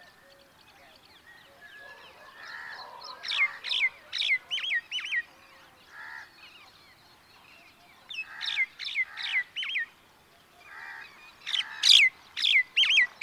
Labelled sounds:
Common Myna (Acridotheres tristis)